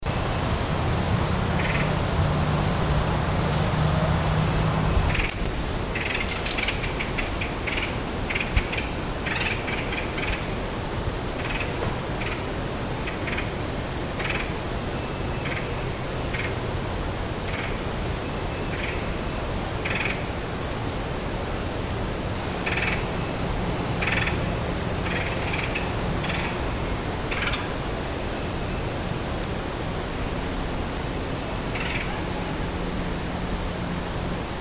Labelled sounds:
Red-headed Woodpecker (Melanerpes erythrocephalus)
- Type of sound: call
- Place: Paris Landing State Park, Tennessee, United States
- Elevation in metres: 100
- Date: 2009-11-15
- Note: Several birds in the open woods around the parking area